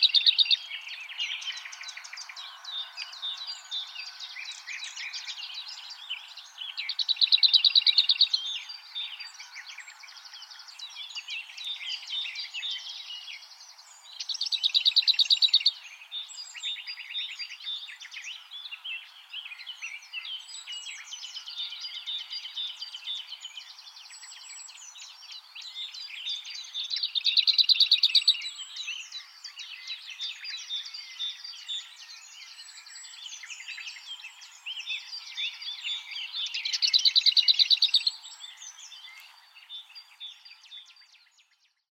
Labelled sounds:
Lesser Whitethroat (Curruca curruca)
- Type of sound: song